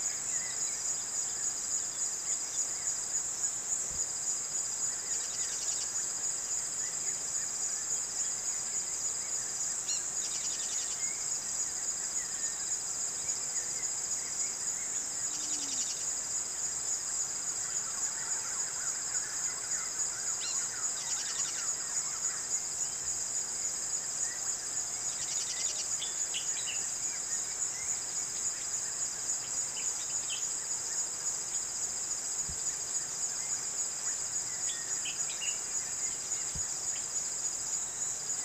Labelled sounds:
Rock-loving Cisticola (Cisticola emini)
- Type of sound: call, song
- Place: Ainguel, Guinea
- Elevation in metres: 900
- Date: 2022-05-25 18:30